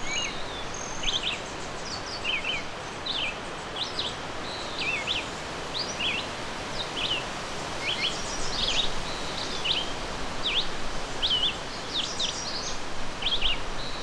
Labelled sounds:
Red-eyed Vireo (Vireo olivaceus)
- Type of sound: song